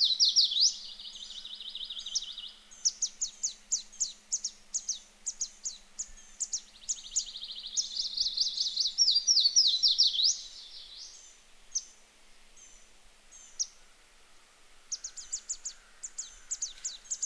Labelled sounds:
Yellow-throated Warbler (Setophaga dominica)